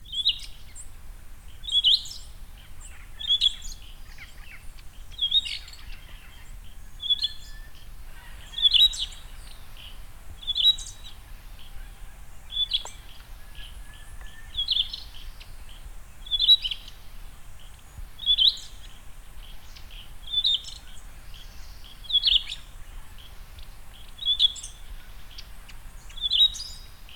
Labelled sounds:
Glossy-black Thrush (Turdus serranus)
- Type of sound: song
- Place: Siberia near Comarapa, Santa Cruz 2400 -, Bolivia
- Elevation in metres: 2700
- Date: 1994-12-28 06:15